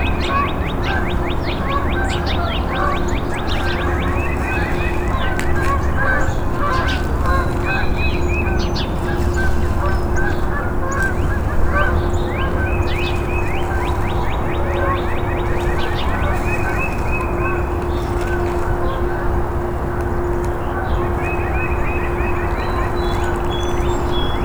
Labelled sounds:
Canada Goose (Branta canadensis)
- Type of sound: flight call